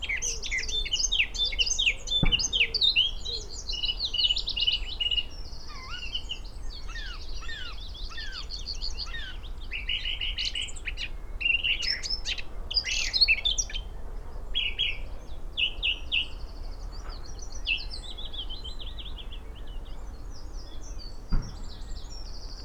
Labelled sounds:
Eurasian Blackcap (Sylvia atricapilla)
- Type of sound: song